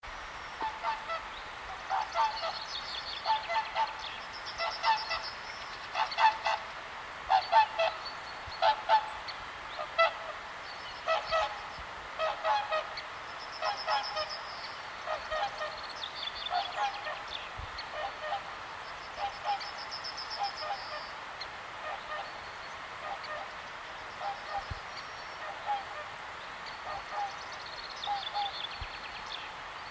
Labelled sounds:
Whooper Swan (Cygnus cygnus)
- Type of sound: flight call
- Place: Ruotila, Kouvola, Kymenlaakso, Finland
- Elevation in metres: 40
- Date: 2016-04-30 19:34